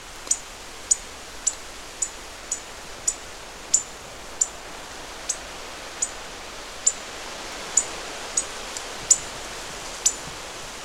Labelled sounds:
Slaty Brushfinch (Atlapetes schistaceus)
- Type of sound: call
- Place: Dinira National Park, Lara, Venezuela
- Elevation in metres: 2400
- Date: 2000-07-23 10:00
- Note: ID certainty 100%. (Archiv. tape 111 side B track 41 seq. A)